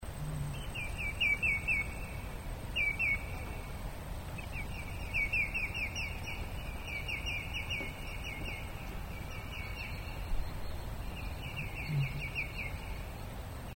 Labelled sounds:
Common Greenshank (Tringa nebularia)
- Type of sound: flight call
- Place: South Luangwa National Park Kapamba, Zambia
- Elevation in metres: 510
- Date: 2007-10-12 17:30